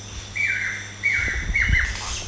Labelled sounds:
Buff-throated Woodcreeper (Xiphorhynchus guttatus)
- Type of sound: song
- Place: Cocha Cashu Biological Station, Manu National Park, Peru
- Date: 2001-09-18
- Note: single song 2. Habitat: Evergreen lowland forest, Flood plain forest. Ref: CC8B430